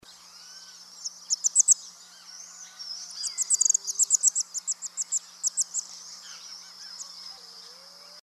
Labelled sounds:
White-throated Kingbird (Tyrannus albogularis)
- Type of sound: call
- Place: São Roque de Minas, Minas Gerais, Brazil
- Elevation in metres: 800
- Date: 2002-09-30 5:40
- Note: DCB 422-10, calls during copulation